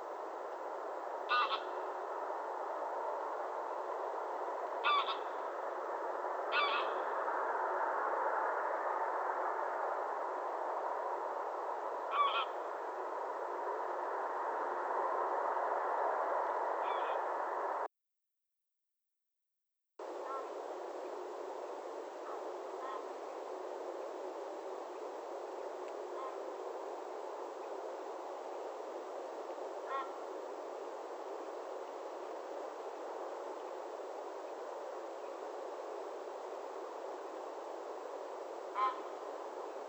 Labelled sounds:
Greylag Goose (Anser anser)
- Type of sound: flight call